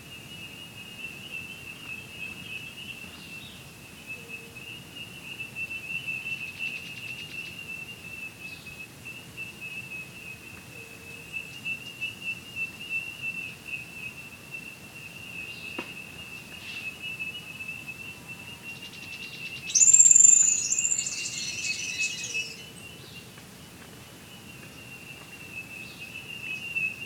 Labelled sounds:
Yellow-bellied Chat-Tyrant (Silvicultrix diadema)
- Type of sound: call